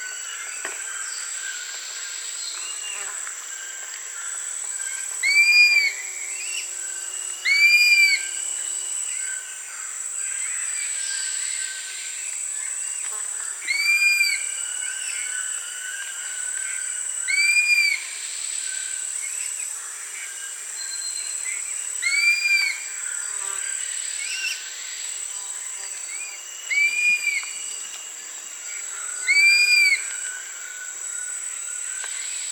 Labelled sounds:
Dusky-capped Flycatcher (Myiarchus tuberculifer)
- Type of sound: call